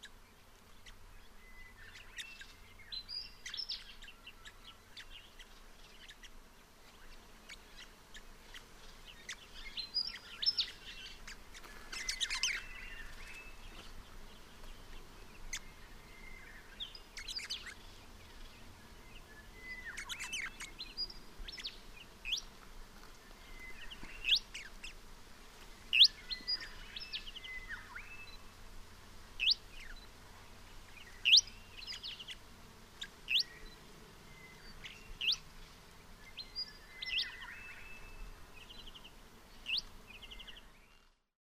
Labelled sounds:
Mulga Parrot (Psephotellus varius)
- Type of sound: call